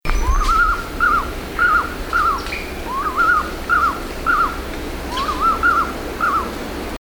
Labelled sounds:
Collared Puffbird (Bucco capensis)
- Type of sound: song
- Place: Puerto Rico, Manuripi, Pando Department, Bolivia
- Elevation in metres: 170
- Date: 2019-08-11 08:15
- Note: First documented observation of this species in Bolivia. We had a pair which started singing after using playback